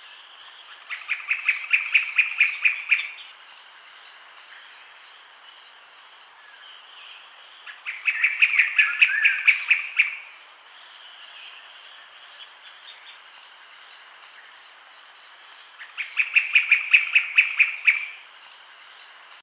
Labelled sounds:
White-collared Foliage-gleaner (Anabazenops fuscus)
- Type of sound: song